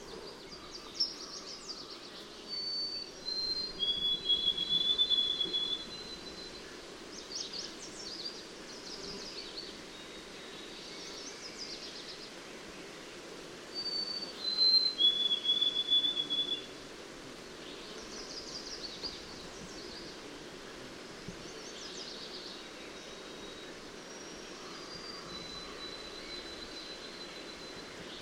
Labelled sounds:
White-throated Sparrow (Zonotrichia albicollis)
- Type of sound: song
- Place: Thickwood Hills, Leask No. 464 (near Krydor), Saskatchewan, Canada
- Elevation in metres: 650
- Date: 2016-06-28 09:17
- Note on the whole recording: The bird was singing from 15' up in closed canopy woodland (trembling aspen, balsam poplar) with understory of hazelnut and other shrubs/herbs. Individual #1 at this location